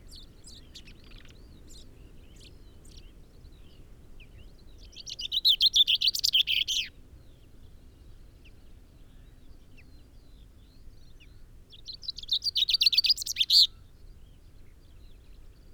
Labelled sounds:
Common Chaffinch (Fringilla coelebs)